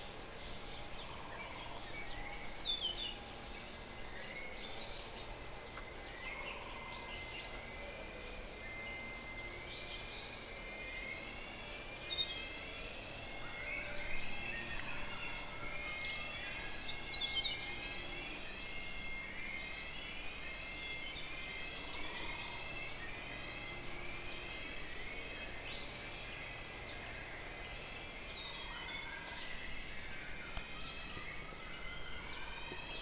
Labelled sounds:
Fulvous-chested Jungle Flycatcher (Cyornis olivaceus)
- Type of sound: song